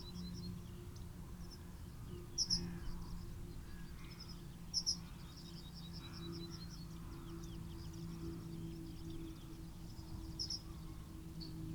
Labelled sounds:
Dunnock (Prunella modularis)
- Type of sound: call
- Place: Ryedale District (near West Lutton), North Yorkshire, England, United Kingdom
- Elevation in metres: 100
- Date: 2017-03-06 07:08
- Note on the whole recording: Dunnock call ... not filtered ... open lavailer mics clipped to hedgerow ... background noise